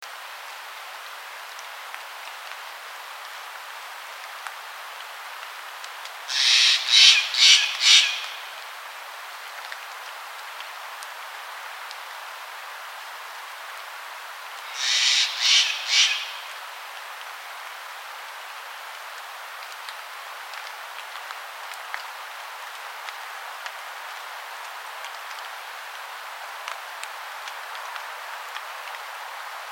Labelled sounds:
Steller's Jay (Cyanocitta stelleri)
- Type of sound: call
- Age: adult
- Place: Wildwood Newberry Trailhead, Forest Park, Portland, Multnomah County, Oregon, United States
- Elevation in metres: 220
- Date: 2020-01-19 08:44